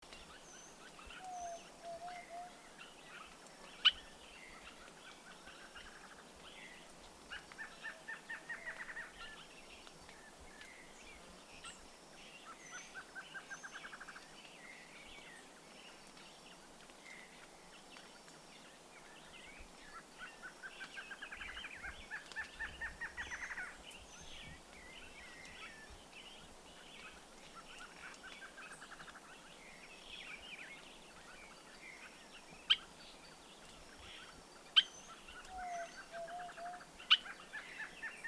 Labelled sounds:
Yellow-legged Tinamou (Crypturellus noctivagus)
- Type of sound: song
- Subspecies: zabele
- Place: Conde, State of Bahia, Brazil
- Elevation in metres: 100
- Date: 2014-02-03 06:00
- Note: FCF738 - Fonoteca Casa da Floresta